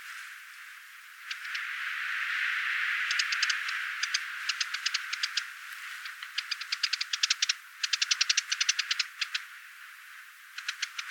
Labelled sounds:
Sardinian Warbler (Curruca melanocephala)
- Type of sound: alarm call